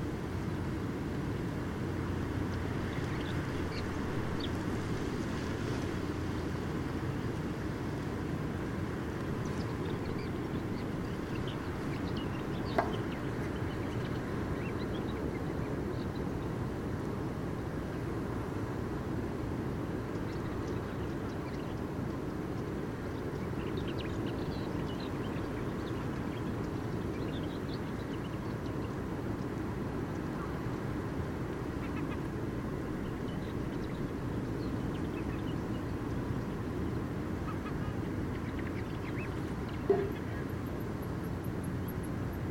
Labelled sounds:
Lesser Whitethroat (Curruca curruca)